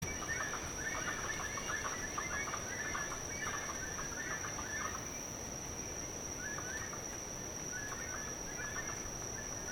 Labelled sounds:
Grey-headed Chachalaca (Ortalis cinereiceps)
- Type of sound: alarm call
- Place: La Fortuna, San Carlos, Provincia de Alajuela, Costa Rica
- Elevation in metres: 700
- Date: 2017-01-13 13:30